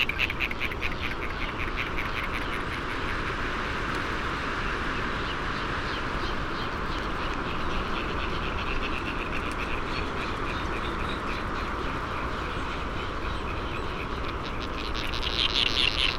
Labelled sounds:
White Tern (Gygis alba)
- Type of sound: call